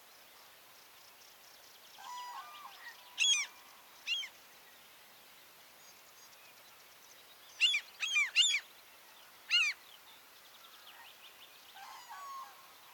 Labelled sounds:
Common Gull (Larus canus)
- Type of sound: alarm call